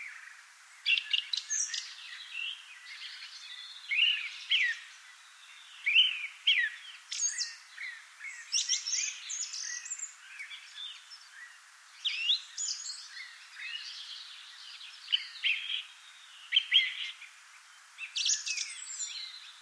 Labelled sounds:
Song Thrush (Turdus philomelos)
- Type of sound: song